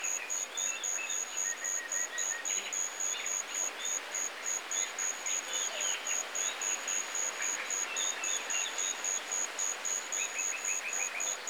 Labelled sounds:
Reed Cricket (Natula averni)
- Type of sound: calling song
- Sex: male
- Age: adult
- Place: (Andalucia), NE El Rocio, along Arroyo de Palmosa, 2014-05-11 loc.4, Spain
- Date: 2014-05-11 17:44